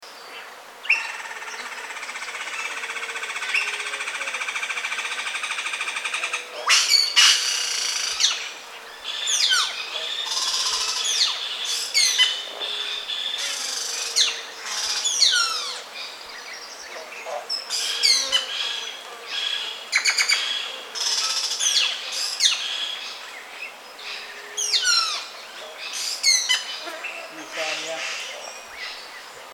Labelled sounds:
Mexican Cacique (Cassiculus melanicterus)
- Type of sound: call
- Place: La Bajada, San Blas, Nayarit, Mexico
- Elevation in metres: 280
- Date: 2015-04-08 10:26